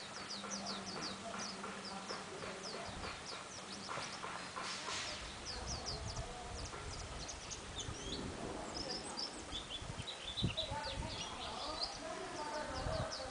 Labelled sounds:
Swinhoe's White-eye (Zosterops simplex)
- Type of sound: song